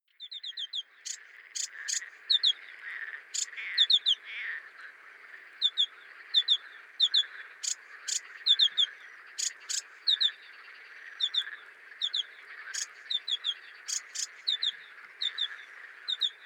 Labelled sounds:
Sedge Warbler (Acrocephalus schoenobaenus)
- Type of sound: song
- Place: Driebruggen, Bodegraven-Reeuwijk, South Holland, Netherlands
- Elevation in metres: 0
- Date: 2021-06-07 01:24